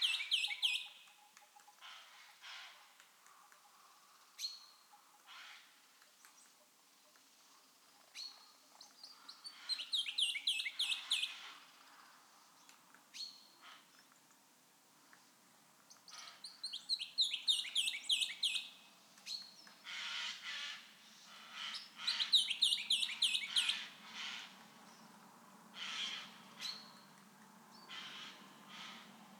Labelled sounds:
Western Rock Nuthatch (Sitta neumayer)